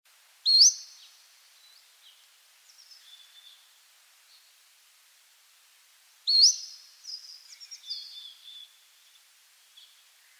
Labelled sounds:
Pacific-slope Flycatcher (Empidonax difficilis)
- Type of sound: male position note
- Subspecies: cineritius
- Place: La Corona Arriba, Sierra San Pedro Martir, Baja California, Mexico
- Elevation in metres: 2300
- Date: 2001-06-15 06:25